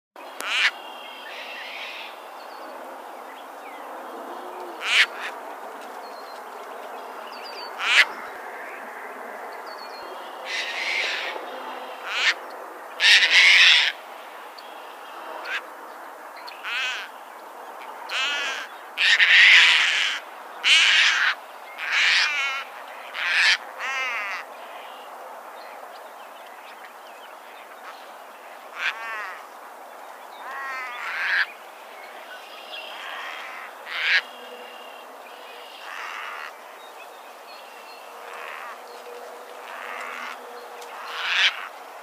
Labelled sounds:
Caspian Tern (Hydroprogne caspia)
- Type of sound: call
- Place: Fermilab, DuPage County, Illinois, United States
- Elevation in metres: 220
- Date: 2016-04-22 17:21